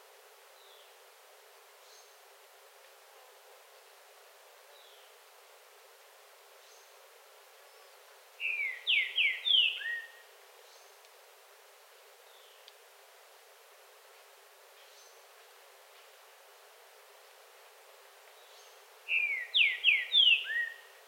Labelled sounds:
Green-winged Saltator (Saltator similis)
- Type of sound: song